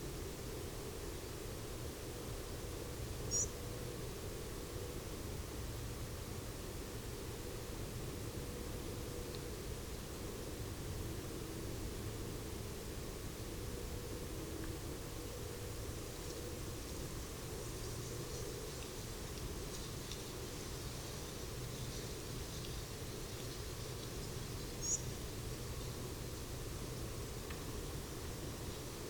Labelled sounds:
Spotted Flycatcher (Muscicapa striata)
- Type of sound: nocturnal flight call
- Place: Tjele, Viborg Municipality, Central Denmark Region, Denmark
- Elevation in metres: 10
- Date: 2022-08-23 03:30